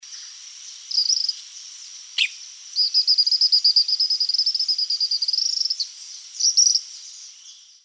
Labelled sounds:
Tropical Kingbird (Tyrannus melancholicus)
- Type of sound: song
- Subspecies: melancholicus
- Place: RPPN Serra Bonita, Camacan, BA, Brazil
- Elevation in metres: 600
- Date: 2001-11-05 07:47
- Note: Fragments of humid forest and secondary growth